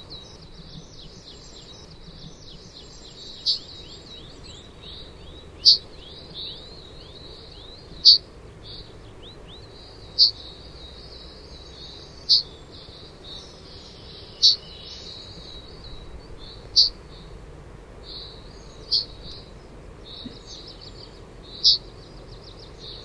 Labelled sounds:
Yellowhammer (Emberiza citrinella)
- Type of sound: call